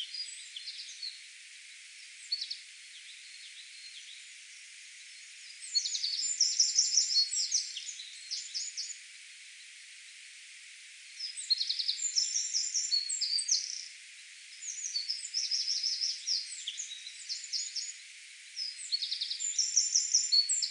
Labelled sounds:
Eurasian Wren (Troglodytes troglodytes)
- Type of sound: song